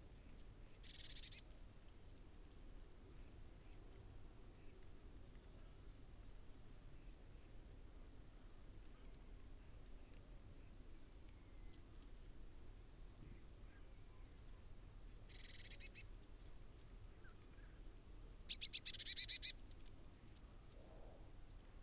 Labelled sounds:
Eurasian Blue Tit (Cyanistes caeruleus)
- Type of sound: call